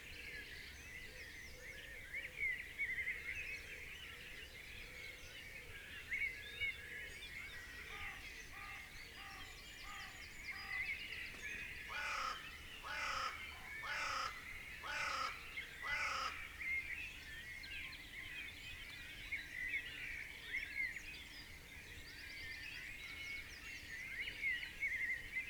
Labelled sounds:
Carrion Crow (Corvus corone)
- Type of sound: call